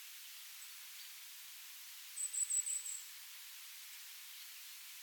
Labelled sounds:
Goldcrest (Regulus regulus)
- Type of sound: call, nocturnal flight call
- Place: Bremerhaven, Bremen, Germany
- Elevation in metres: 10
- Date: 2020-10-05 07:00